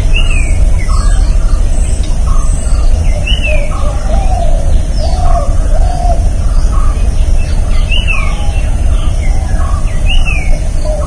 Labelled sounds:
Common Iora (Aegithina tiphia)
- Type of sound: call